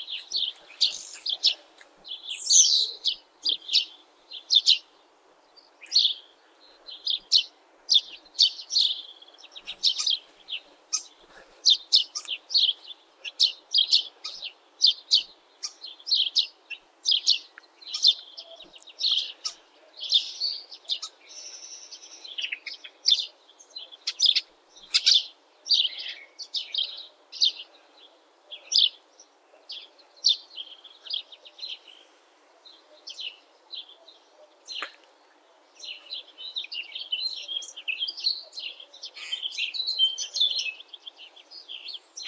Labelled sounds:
Common Starling (Sturnus vulgaris)
- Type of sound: song